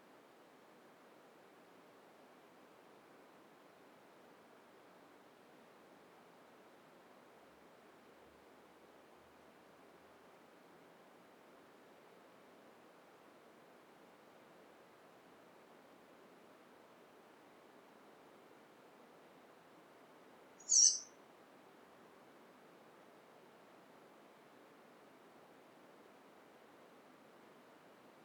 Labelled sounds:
Tawny Owl (Strix aluco)
- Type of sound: begging call